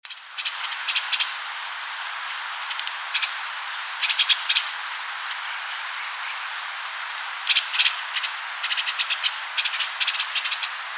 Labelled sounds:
Eastern Bluebird (Sialia sialis)
- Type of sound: call
- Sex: female, male
- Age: adult
- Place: John James Audubon Center (near Audubon), Montgomery County, Pennsylvania, United States
- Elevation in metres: 50
- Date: 2019-11-11 15:01